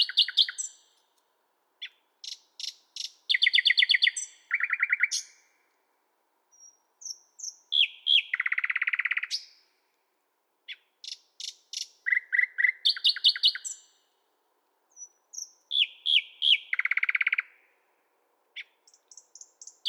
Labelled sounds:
Common Nightingale (Luscinia megarhynchos)
- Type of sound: song